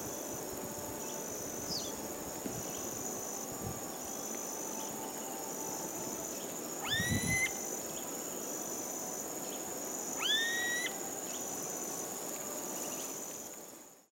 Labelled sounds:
Smooth-billed Ani (Crotophaga ani)
- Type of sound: call